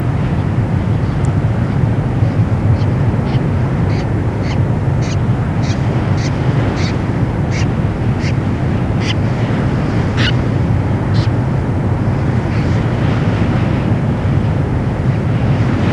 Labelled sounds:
Common Snipe (Gallinago gallinago)
- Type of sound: nocturnal flight call
- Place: Tory Island, County Donegal, County Donegal, Ireland
- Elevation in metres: 10
- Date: 2021-09-29 03:00